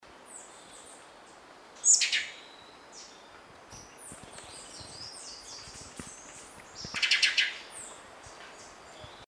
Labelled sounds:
Ochre-breasted Tanager (Chlorothraupis stolzmanni)
- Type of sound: call
- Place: Reserva Los Cedros, Imbabura, Ecuador
- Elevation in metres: 1400
- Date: 2008-06-18 08:45